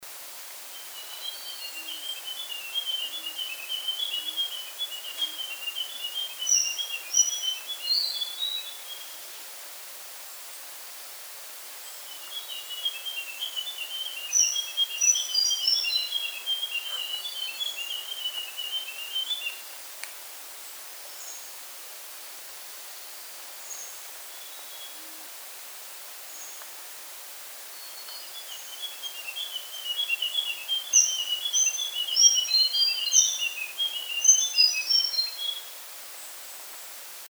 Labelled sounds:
Matinan Blue Flycatcher (Cyornis sanfordi)
- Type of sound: song
- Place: Gunung Ambang, Sulawesi, Indonesia
- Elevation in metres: 1300
- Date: 2014-08-18 08:09